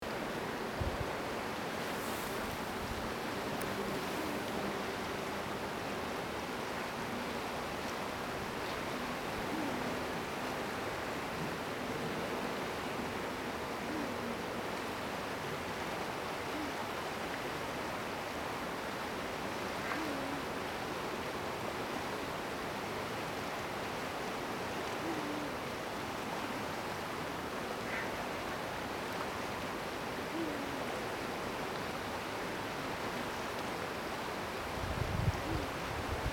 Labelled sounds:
Eurasian Eagle-Owl (Bubo bubo)
- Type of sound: call, song
- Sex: female, male
- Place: Dolný Kubín, Dolný Kubín, Žilina Region, Slovakia
- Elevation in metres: 50
- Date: 2013-03-25 18:30